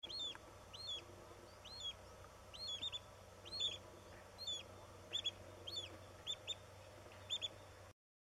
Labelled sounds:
Black-winged Stilt (Himantopus himantopus)
- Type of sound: flight call
- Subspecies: himantopus
- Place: Amravati, Amravati, Maharashtra, India
- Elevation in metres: 360
- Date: 2013-11-28 08:30
- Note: Two winter migrant birds seen in the flight calling rapidly, landed on the other side of Taponeshwar lake